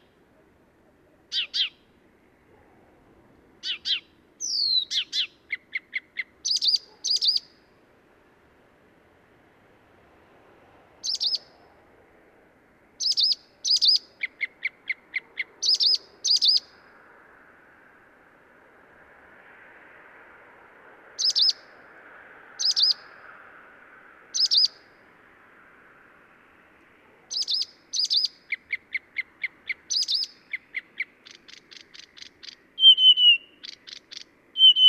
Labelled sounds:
Blyth's Reed Warbler (Acrocephalus dumetorum)
- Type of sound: song